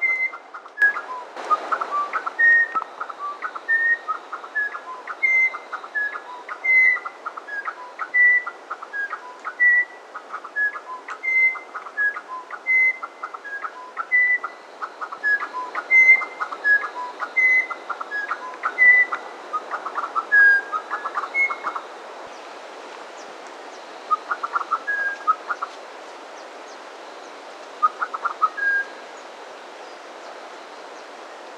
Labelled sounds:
Song Wren (Cyphorhinus phaeocephalus)